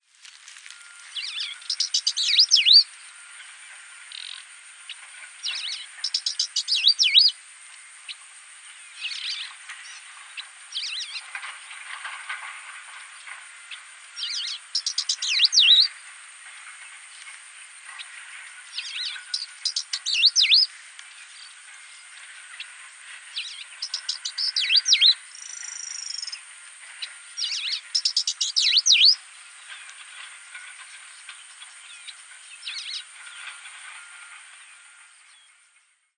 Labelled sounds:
Pallas's Grasshopper Warbler (Helopsaltes certhiola)
- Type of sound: subsong
- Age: adult
- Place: Neo Tiew Lane, Singapore
- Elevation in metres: 10
- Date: 2021-01-17 08:00